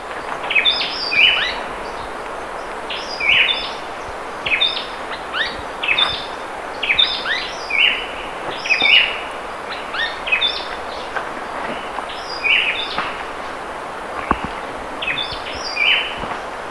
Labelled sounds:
Grey-breasted Wood Wren (Henicorhina leucophrys)
- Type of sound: Song, short
- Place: Old Chiriboga Road, Pichincha, Ecuador
- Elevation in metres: 2450
- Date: 1998-03-08